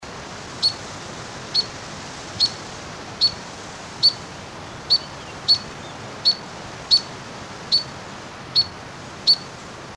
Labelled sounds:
European Pied Flycatcher (Ficedula hypoleuca)
- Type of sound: scold near nest
- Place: Krankesjön, Sweden
- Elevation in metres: 21
- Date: 1983-06-21 01:15